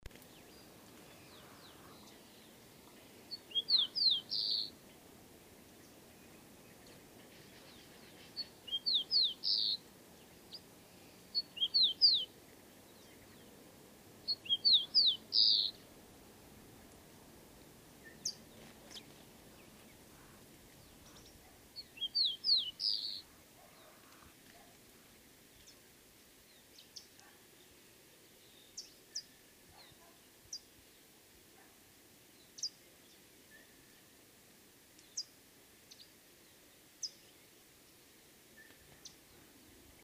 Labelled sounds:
Rufous-collared Sparrow (Zonotrichia capensis)
- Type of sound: song
- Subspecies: chilensis
- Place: Mahuida, La Reina, Santiago, Chile
- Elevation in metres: 900
- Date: 2009-09-26 09:50
- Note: Chilean name: Chincol